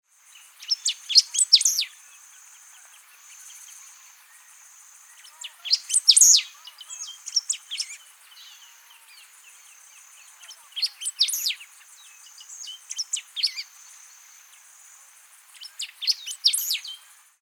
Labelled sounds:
Black-throated Saltator (Saltatricula atricollis)
- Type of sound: song
- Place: Sapucai, Caaguazu, Paraguay
- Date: 2000-02-27